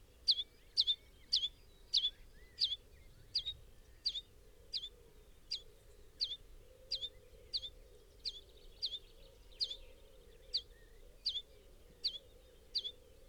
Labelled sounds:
Common Linnet (Linaria cannabina)
- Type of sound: call